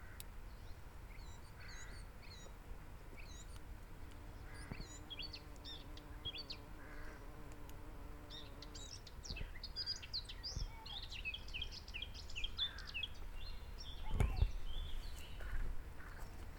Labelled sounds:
Eurasian Blackcap (Sylvia atricapilla)
- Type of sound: subsong